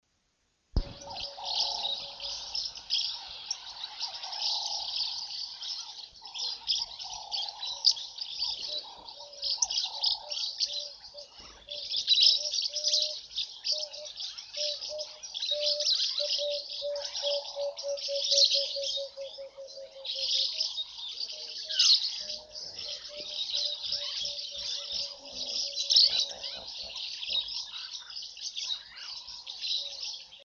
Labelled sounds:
Lilian's Lovebird (Agapornis lilianae)
- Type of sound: call
- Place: South Luangwa National Park Mushilashi, Zambia
- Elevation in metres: 510
- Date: 2004-06-05 07:00